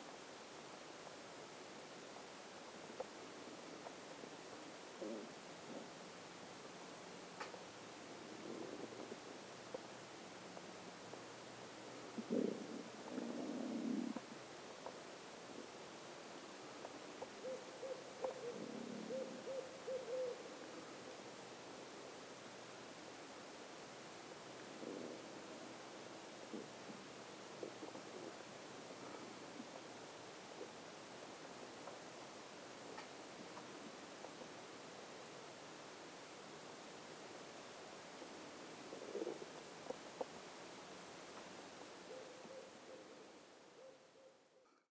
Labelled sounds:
Barred Owl (Strix varia)
- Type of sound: song